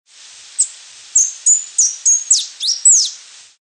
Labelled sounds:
Orange-headed Tanager (Thlypopsis sordida)
- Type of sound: song
- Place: Laguna Ibera, Corrientes, Argentina
- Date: 1999-09-26